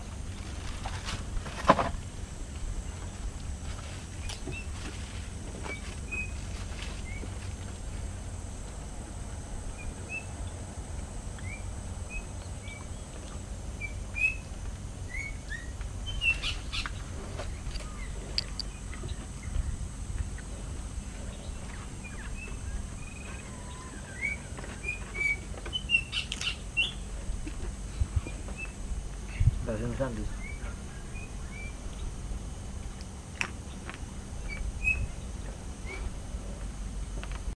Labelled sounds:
Yellow Oriole (Icterus nigrogularis)
- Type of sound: song